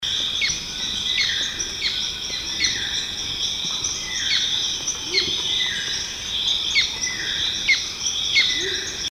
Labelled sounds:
White-flanked Antwren (Myrmotherula axillaris)
- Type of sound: call
- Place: Reserva Extrativista Alto Juruá. Lago Ceará, Brazil
- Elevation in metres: 240
- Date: 1999-09-22 06:55